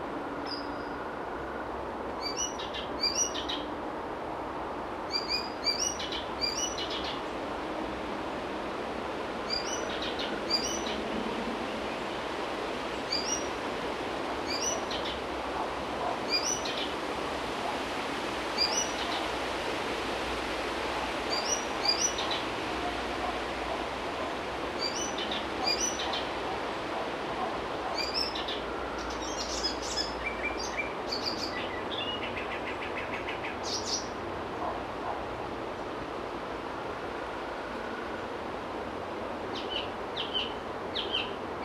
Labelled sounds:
Icterine Warbler (Hippolais icterina)
- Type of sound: song